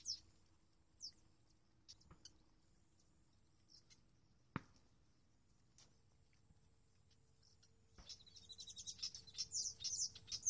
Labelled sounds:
Black-headed Weaver (Ploceus melanocephalus)